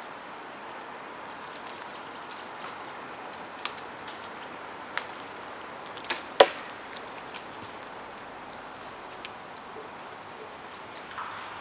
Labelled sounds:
Red Crossbill (Loxia curvirostra)